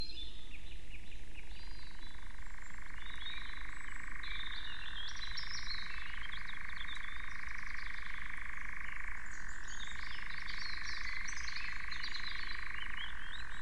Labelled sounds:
European Nightjar (Caprimulgus europaeus)
- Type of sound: call, song
- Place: Bishops Wood, near Chipnall, Shropshire/Staffordshire, England, United Kingdom
- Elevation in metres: 140
- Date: 2020-06-01 03:30